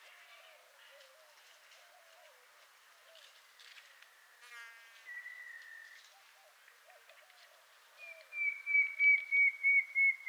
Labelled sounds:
Montezuma Quail (Cyrtonyx montezumae)
- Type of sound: duet